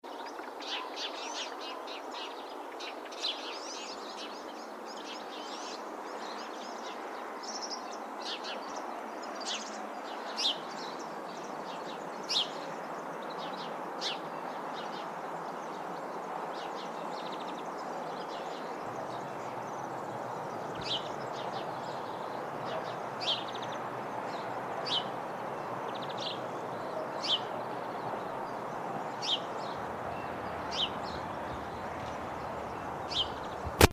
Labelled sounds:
House Sparrow (Passer domesticus)
- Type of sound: call
- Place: corredor del guadaíra, sevilla, andalucía, Spain
- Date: 2015-03-07
- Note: Agitated birds. River with many trees and principally tamarix. Pájaros bastante agitados. Un arroyo con algunos árboles variados, hábitat bastante degradado en los alrededores pero con un buen tarajal